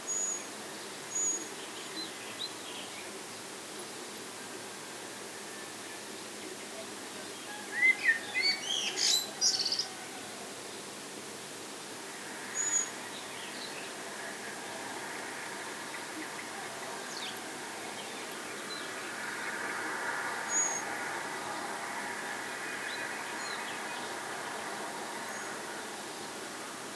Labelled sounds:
Common Blackbird (Turdus merula)